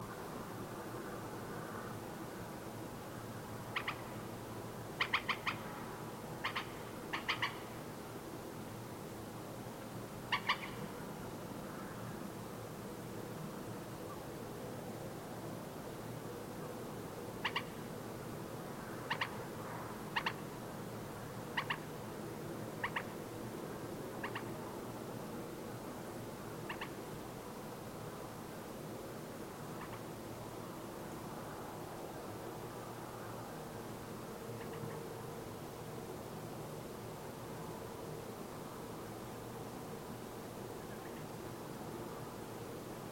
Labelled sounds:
Common Moorhen (Gallinula chloropus)
- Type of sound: call, nocturnal flight call
- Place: Driel, Overbetuwe, Gelderland, Netherlands
- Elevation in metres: 10
- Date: 2017-03-10 02:30